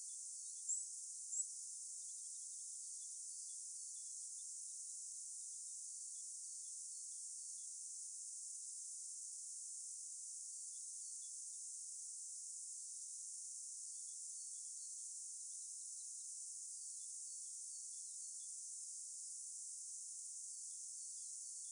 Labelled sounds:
Goldcrest (Regulus regulus)
- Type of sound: call